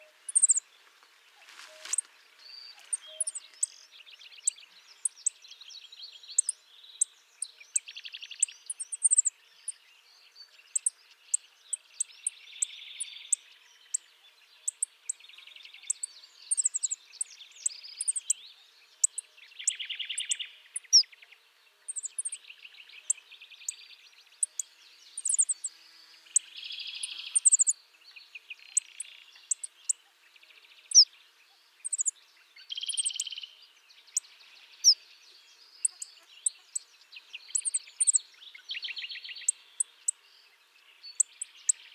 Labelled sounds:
Chestnut-eared Bunting (Emberiza fucata)
- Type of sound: alarm call
- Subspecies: fucata
- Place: Khingansky NR, Arkharinsky District, Amur Oblast, Russian Federation
- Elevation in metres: 260
- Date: 2010-06-19 06:30